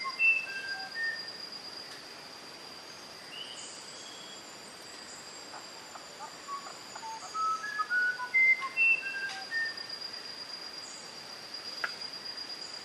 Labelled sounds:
Musician Wren (Cyphorhinus arada)
- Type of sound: song